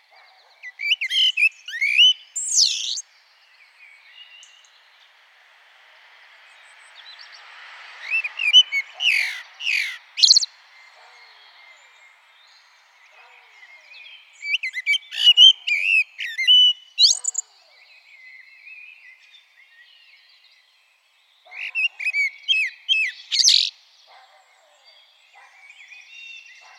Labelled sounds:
Common Blackbird (Turdus merula)
- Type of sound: song